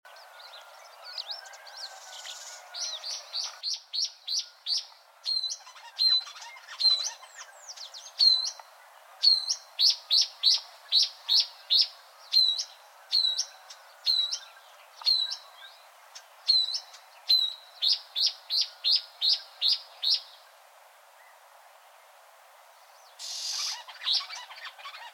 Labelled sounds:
Lynes's Cisticola (Cisticola distinctus)
- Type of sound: call, song
- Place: Kikuyu Escarpment, Kenya
- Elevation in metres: 2240
- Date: 2014-11-10 12:00
- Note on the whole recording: One of several vocal and agitated birds on this area of the slopes